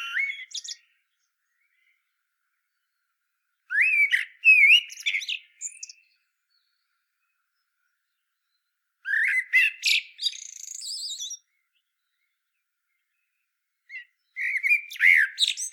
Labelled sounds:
Common Blackbird (Turdus merula)
- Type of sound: song